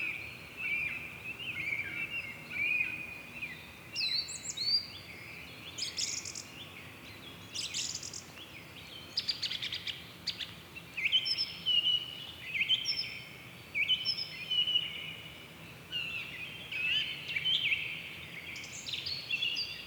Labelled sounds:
Song Thrush (Turdus philomelos)
- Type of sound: song